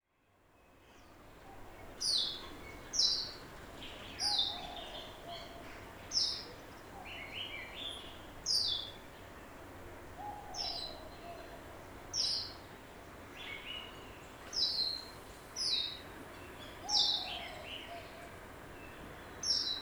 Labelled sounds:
Chestnut-flanked White-eye (Zosterops erythropleurus)
- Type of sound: call
- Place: Tianlin Community, Shanghai, China
- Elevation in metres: 10
- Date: 2023-03-16 11:47
- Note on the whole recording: unattended recording, urban habitat same individual(s) as in XC787871